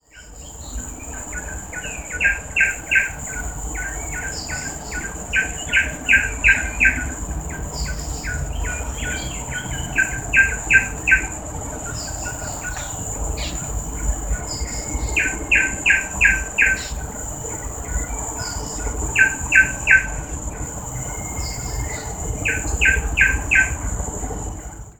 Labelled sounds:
Pin-striped Tit-Babbler (Mixornis gularis)
- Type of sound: song
- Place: Admiralty Park, Singapore
- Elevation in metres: 20
- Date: 2018-07-11 13:44
- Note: A few birds seen